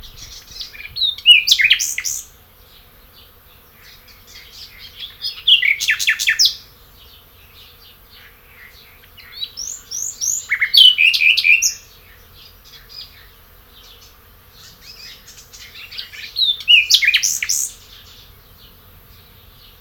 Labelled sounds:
Common Nightingale (Luscinia megarhynchos)
- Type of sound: song
- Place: Karadayı Belediyesi, Serik, Antalya, Turkey
- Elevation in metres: 10
- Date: 2015-06-07 06:30